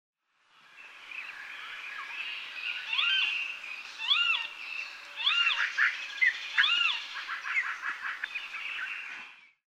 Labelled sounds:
Green-backed Woodpecker (Campethera cailliautii)
- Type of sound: call
- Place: Mutinondo Wilderness area, Northern Province, Zambia
- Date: 2016-09-14 07:00